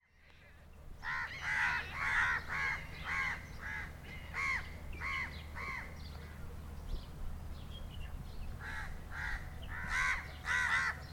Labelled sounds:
House Crow (Corvus splendens)
- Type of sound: call, flight call
- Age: adult
- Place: Dalma, Abu Dhabi, United Arab Emirates
- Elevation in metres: 10
- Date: 2021-12-14 08:00
- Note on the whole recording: Calls and flight calls from birds perching and flying from edge of trees at water treatment plant